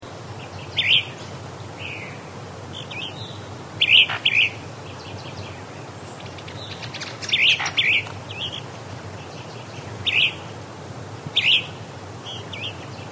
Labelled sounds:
Chilean Elaenia (Elaenia chilensis)
- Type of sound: call
- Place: Río Escalera lower camp, Tariquia, Tarija, Bolivia
- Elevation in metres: 2000
- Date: 1992-10-02
- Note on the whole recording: Two birds (a pair?) chased each other in a small area close to the ground, through shrubs under high trees. Another pair is audible in the background. On a sunny morning